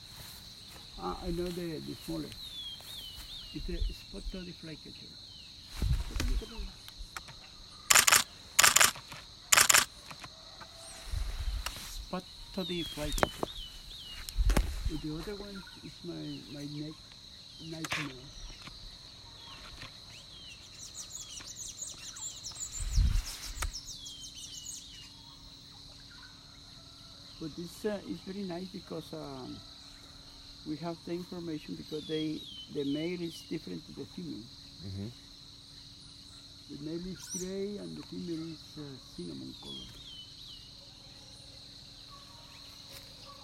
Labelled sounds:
Chestnut-crowned Becard (Pachyramphus castaneus)
- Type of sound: song